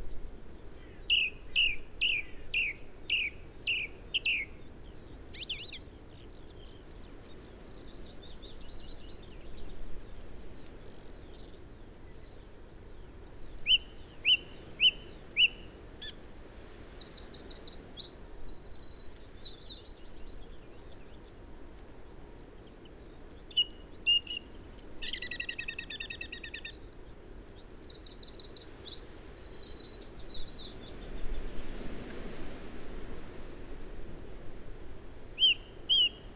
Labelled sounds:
Song Thrush (Turdus philomelos)
- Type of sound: song